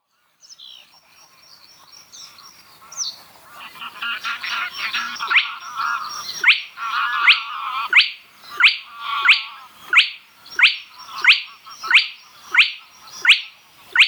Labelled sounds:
Spotted Crake (Porzana porzana)
- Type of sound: song
- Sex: male
- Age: adult
- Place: Waterrijk-oost, Netherlands
- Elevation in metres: 10
- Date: 2021-04-25 05:28